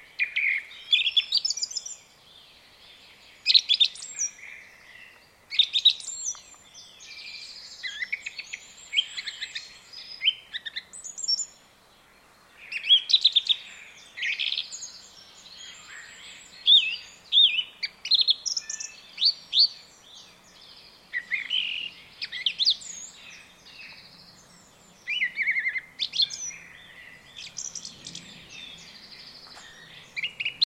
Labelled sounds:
Song Thrush (Turdus philomelos)
- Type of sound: song